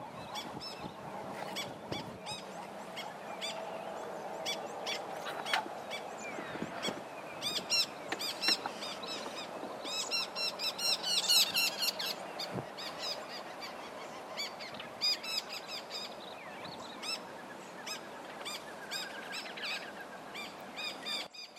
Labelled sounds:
Southern White-crowned Shrike (Eurocephalus anguitimens)
- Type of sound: call
- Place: Tutume, Central District, Botswana
- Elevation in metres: 950
- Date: 2016-12-10 10:30
- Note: Bird heard calling from a small tree in mixed woodland